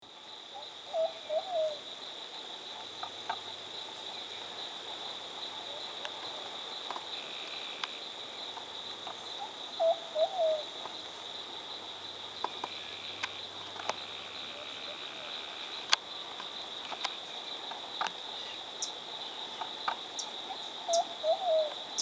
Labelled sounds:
Plumbeous Pigeon (Patagioenas plumbea)
- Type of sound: song
- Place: Area natural el sutu Mistrato, Risaralda, Colombia
- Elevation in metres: 1300
- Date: 2012-11-22 13:00